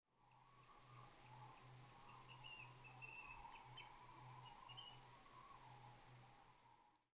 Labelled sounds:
Water Rail (Rallus aquaticus)
- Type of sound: call
- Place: Akcja Siemianowka Bird Ringing Station (near Siemianowka), Podlaskie Voivodeship, Poland
- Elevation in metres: 150
- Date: 2020-10-01 18:00
- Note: Recorded with Wildlife Acoustics SM4. Recorded in willow shrubs between a forest and a wetland